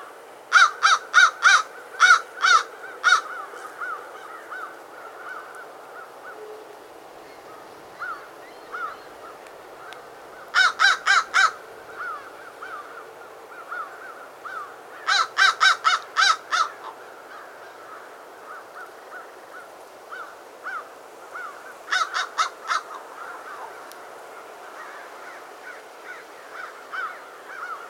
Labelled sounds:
American Crow (Corvus brachyrhynchos)
- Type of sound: call